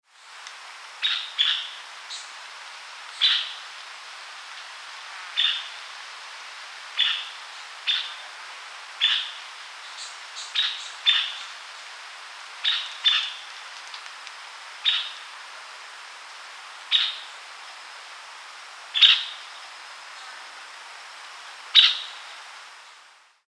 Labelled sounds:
White-spotted Woodpecker (Veniliornis spilogaster)
- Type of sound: song
- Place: PN Iguazu-Yacaratia, Misiones, Argentina
- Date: 1994-06-08